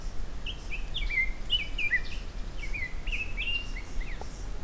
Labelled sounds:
Black-backed Grosbeak (Pheucticus aureoventris)
- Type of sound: song
- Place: Tocancipá, Cundinamarca, Colombia
- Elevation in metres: 2800
- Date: 2020-04-19 17:30
- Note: Unos días después pude ver el ave haciendo el mismo canto. Es una ave de colores amarillo y negro, similar a especies de los géneros Icterus o Anisognathus. La cabeza y cola me parecieron en su totalidad negras (vista desde el frente y debajo). El pecho es completamente amarillo. El dorso puede ser negro, pero no estoy totalmente seguro